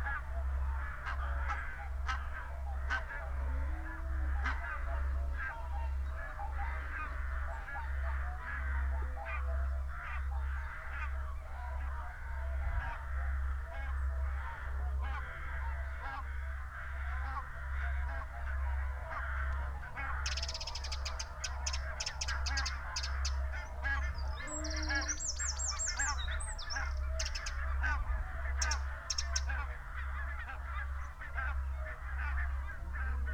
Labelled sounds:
Barnacle Goose (Branta leucopsis)